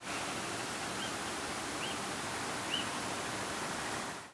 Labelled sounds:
Little Owl (Athene noctua)
- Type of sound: call, nocturnal flight call
- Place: Santa Maria, Mato Santo Espírito(near Tavira), Tavira, Faro, Portugal
- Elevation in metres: 30
- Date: 2020-02-07 00:08